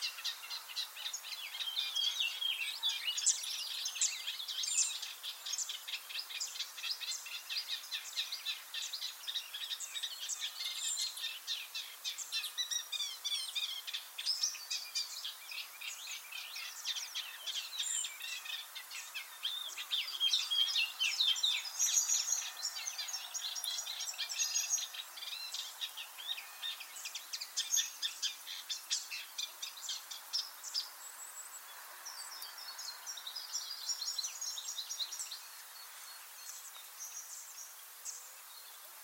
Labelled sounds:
Eurasian Reed Warbler (Acrocephalus scirpaceus)
- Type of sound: song